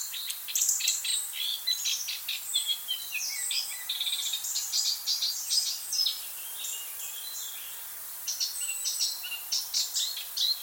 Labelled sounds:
Eurasian Reed Warbler (Acrocephalus scirpaceus)
- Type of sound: song